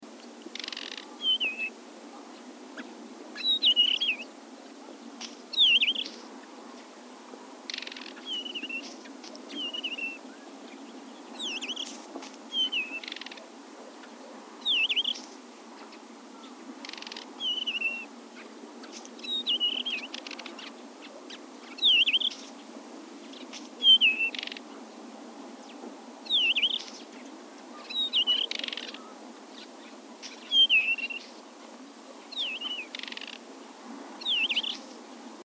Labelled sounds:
Desert Wheatear (Oenanthe deserti)
- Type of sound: song
- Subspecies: deserti
- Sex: male
- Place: South of Dalanzadgad (marshy area) Umnugovi, Mongolia
- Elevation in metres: 1500
- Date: 2013-05-14 17:20
- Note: Same bird as on XC150101